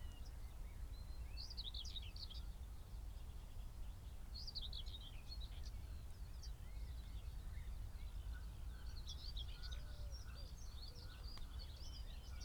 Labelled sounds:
Common Whitethroat (Curruca communis)
- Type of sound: song